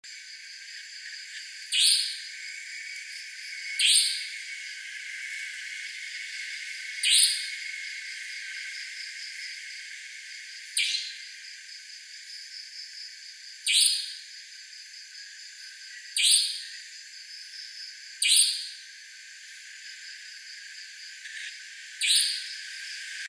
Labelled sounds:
Savanna Nightjar (Caprimulgus affinis)
- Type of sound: call
- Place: Tembalang, Kota Semarang, Jawa Tengah, Indonesia
- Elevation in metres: 200
- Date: 2017-03-02 19:00